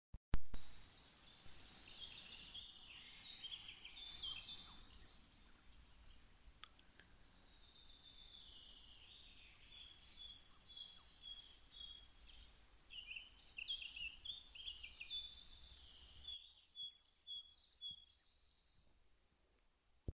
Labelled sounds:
Dunnock (Prunella modularis)
- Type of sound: song
- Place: Brandenburg (near Rietz-Neuendorf), Brandenburg, Germany
- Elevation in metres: 50
- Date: 2017-05-16 05:30